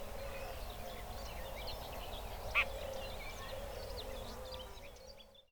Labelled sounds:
Red-backed Shrike (Lanius collurio)
- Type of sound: call
- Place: Arrondissement de Poitiers (near La Chapelle-Moulière), Vienne, Nouvelle-Aquitaine, France
- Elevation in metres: 120
- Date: 2022-06-28 10:00
- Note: Passive recording near a nest